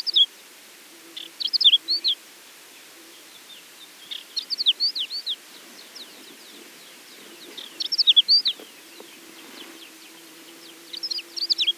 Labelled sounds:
Whinchat (Saxicola rubetra)
- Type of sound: song